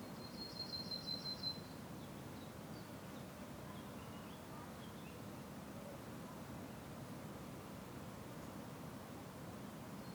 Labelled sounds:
Yellowhammer (Emberiza citrinella)